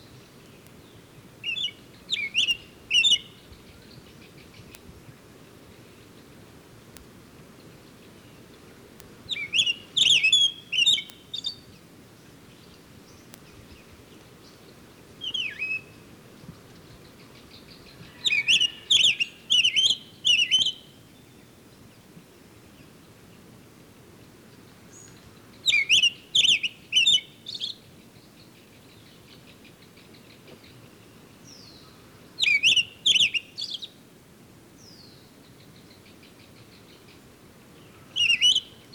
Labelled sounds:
Plumbeous-backed Thrush (Turdus reevei)
- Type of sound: song